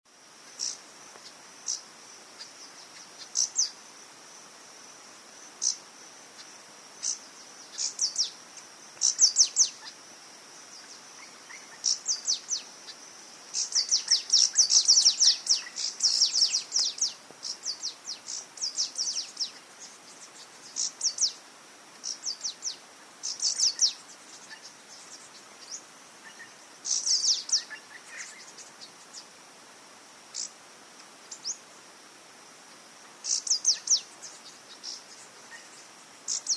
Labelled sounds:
Black-faced Grosbeak (Caryothraustes poliogaster)
- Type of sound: song
- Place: La Bodega, Nicaragua
- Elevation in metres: 0
- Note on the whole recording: shorter and longer songs, and some calls